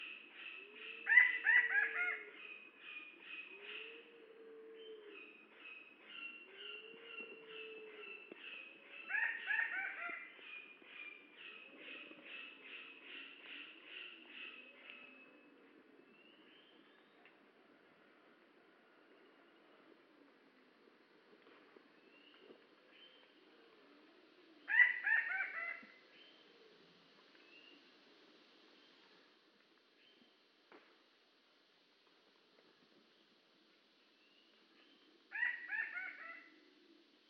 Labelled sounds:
Sombre Kingfisher (Todiramphus funebris)
- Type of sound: call
- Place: Foli, Halmahera, Indonesia
- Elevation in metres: 120
- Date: 2017-07-06 07:30